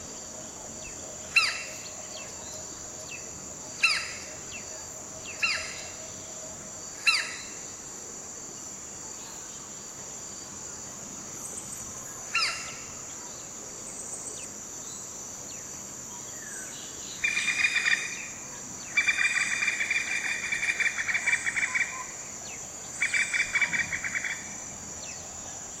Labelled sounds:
White-bellied Woodpecker (Dryocopus javensis)
- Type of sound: call, flight call
- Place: Danum Valley Field Centre, Danum Valley, Sabah, Borneo, Malaysia
- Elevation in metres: 160
- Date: 2015-08-21 17:30